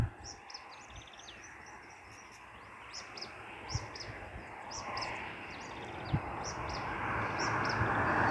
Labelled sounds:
Pale-breasted Spinetail (Synallaxis albescens)
- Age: adult
- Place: Santurce, Argentina, San Cristóbal, Santa Fe
- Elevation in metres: 70
- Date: 2020-12-31 07:30